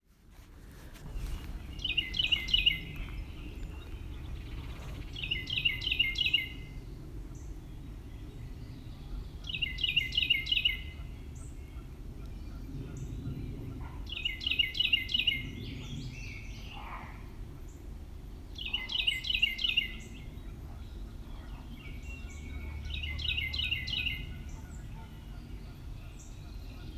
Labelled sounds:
Carolina Wren (Thryothorus ludovicianus)
- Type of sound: song
- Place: Spring Valley (near Waynesville), Greene Cty, Ohio, United States
- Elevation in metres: 220
- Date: 2019-05-15 12:30